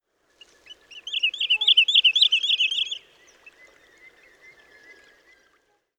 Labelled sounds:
Wood Sandpiper (Tringa glareola)
- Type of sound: song
- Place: Stensjön, Bjuråker, Hälsingland, Sweden
- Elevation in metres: 340
- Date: 2021-05-12 18:30
- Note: Recorded: Other distinguishable species: General observations: Small lake surrounded by mire and old nothern coniferous forest. Two sandpipers fly along the shoreline. One sings. Sound classification and rendering: NatureGuides, 2020, Birds of Western Palearctic, AppStore Recording equipment: Dodotronic Hi-sound Stereo AOL Parabolic Microphone, Sony PCM-A10 Recorder